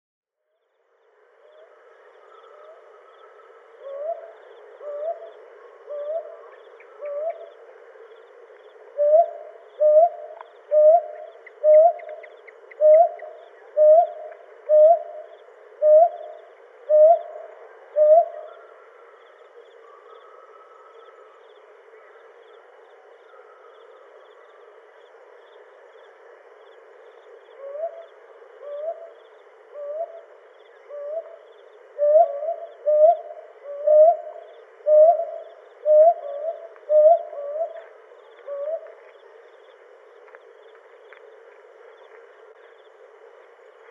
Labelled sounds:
Hume's Hawk-Owl (Ninox obscura)
- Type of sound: song
- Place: Road to Chidya Tapu, South Andaman County, Andaman and Nicobar Islands, India
- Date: 2017-04-21 19:00
- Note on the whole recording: Song of two birds